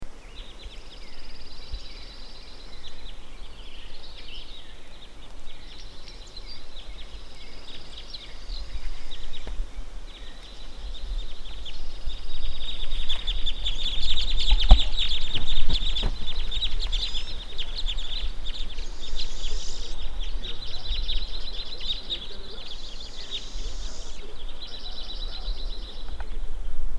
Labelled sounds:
Red Crossbill (Loxia curvirostra)
- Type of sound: call
- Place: Stoner Mesa, San Juan NF, Dolores County, Colorado, United States
- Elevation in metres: 3100
- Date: 2016-06-24 18:36
- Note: Type 2 call notes from flock of about 20. Spruce-fir woods near trailhead